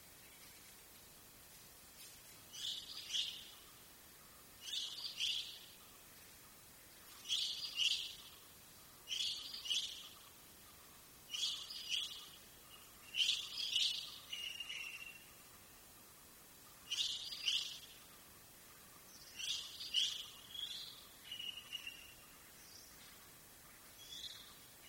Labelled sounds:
Indochinese Green Magpie (Cissa hypoleuca)
- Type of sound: call, song
- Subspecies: hypoleuca
- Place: (Phnom Aoral) ឃុំ ត្រពាំងជោ, ស្រុកឱរ៉ាល់, ខេត្តកំពង់ស្ពឺ, Cambodia
- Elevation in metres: 1700
- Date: 2015-02-14 10:00